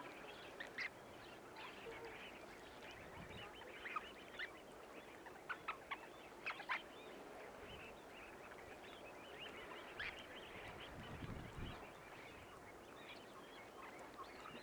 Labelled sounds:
Dunlin (Calidris alpina)